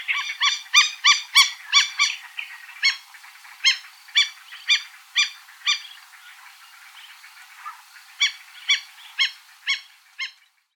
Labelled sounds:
African Wattled Lapwing (Vanellus senegallus)
- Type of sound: call, flight call
- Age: adult
- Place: City of Matlosana (near Orkney), Northern Free State, Free State, South Africa
- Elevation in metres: 1300
- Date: 2020-11-15 15:30
- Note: Calling as they flew away from reeds surrounding mines slime dam